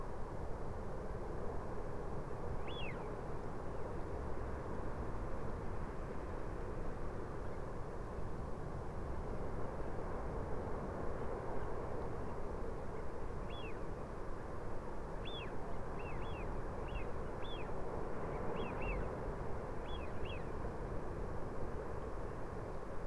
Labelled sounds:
Eurasian Wigeon (Mareca penelope)
- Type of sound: call
- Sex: male
- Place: Tacumshin Lake (East End), County Wexford, Ireland
- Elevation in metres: 0
- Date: 2023-12-01 20:30